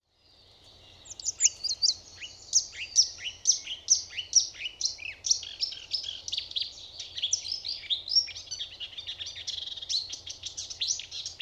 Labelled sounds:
Marsh Warbler (Acrocephalus palustris)
- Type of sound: song
- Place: Holmögadd, Västerbottens län, Sweden
- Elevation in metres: 0
- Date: 2019-06-07 10:00